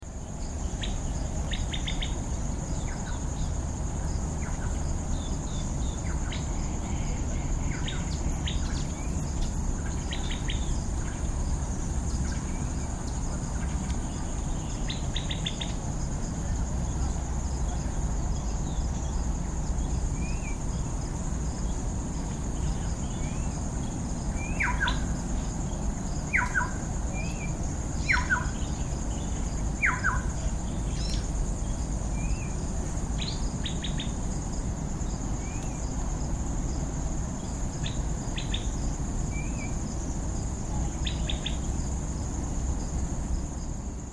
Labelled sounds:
Grey-backed Camaroptera (Camaroptera brevicaudata)
- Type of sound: call
- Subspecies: brevicaudata
- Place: Forêt de Bängr-Weoogo, Ouagadougou, Burkina Faso
- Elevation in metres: 280
- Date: 2011-05-21 17:45